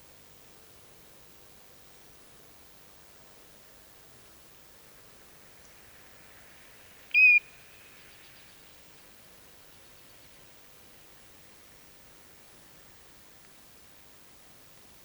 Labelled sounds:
European Golden Plover (Pluvialis apricaria)
- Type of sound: flight call, nocturnal flight call, wing beats
- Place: Hov, Uppsala, Uppsala län, Sweden
- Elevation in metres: 30
- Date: 2021-05-09 01:11